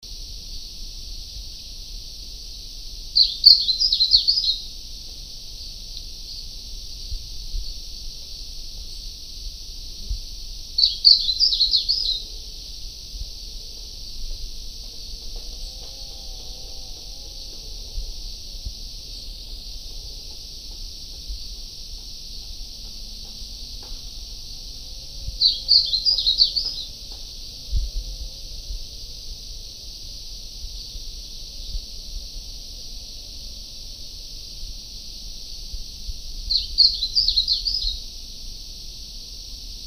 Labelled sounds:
Blackish-blue Seedeater (Amaurospiza moesta)
- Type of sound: song
- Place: Foz Rio Monte Alegre, Chapecó, Santa Catarina, Brazil
- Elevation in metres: 500
- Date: 2010-04-15